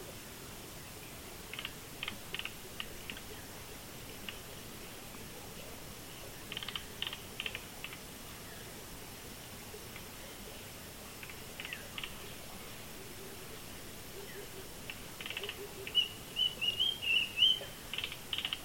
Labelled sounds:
White-starred Robin (Pogonocichla stellata)
- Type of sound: alarm call, song
- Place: Port Alfred, Western District, Eastern Cape, South Africa
- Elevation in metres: 40
- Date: 2016-04-14 18:00
- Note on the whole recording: Bird seen briefly in dense bush beside a stream. One bird seems to be doing the clicking alarm call while another starts singing